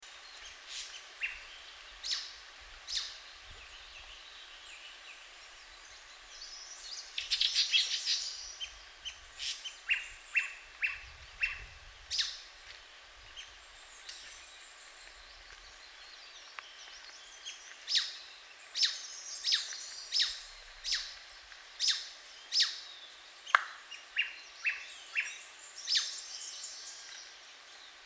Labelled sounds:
Bronzed Drongo (Dicrurus aeneus)
- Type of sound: call, song
- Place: Sattal, Nainital, Uttarakhand, India
- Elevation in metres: 1300
- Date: 2016-04-04 14:30
- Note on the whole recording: A pair was seen exchanging calls